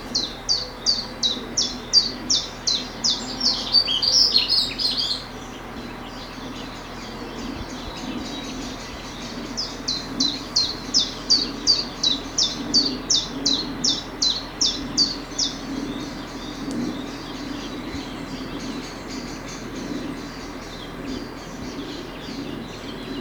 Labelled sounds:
Common Chiffchaff (Phylloscopus collybita)
- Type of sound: song
- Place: Gedser, Kroghage, Denmark
- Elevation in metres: 0
- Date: 2014-06-04 04:50